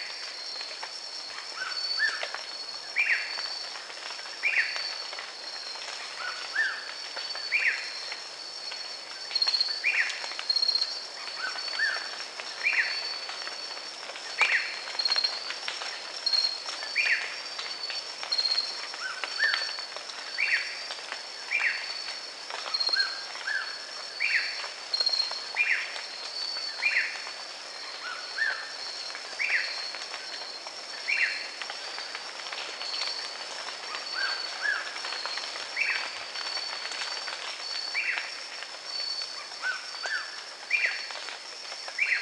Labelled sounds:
Greyish Mourner (Rhytipterna simplex)
- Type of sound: dawn song